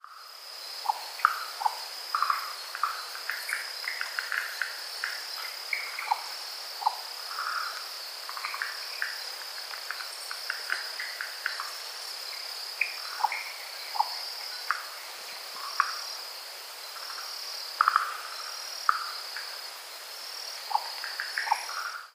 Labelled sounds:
Cinnabar Boobook (Ninox ios)
- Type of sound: song
- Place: Gunung Rorekautimbu, Central Sulawesi, Indonesia
- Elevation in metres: 1700
- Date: 2009-12-06 08:00